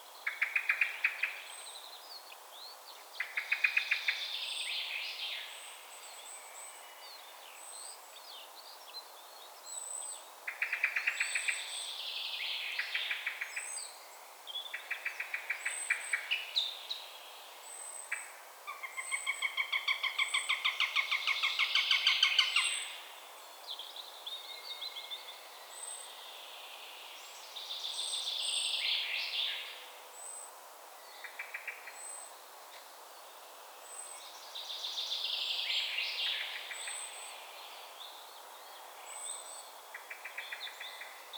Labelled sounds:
Eurasian Sparrowhawk (Accipiter nisus)
- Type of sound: alarm call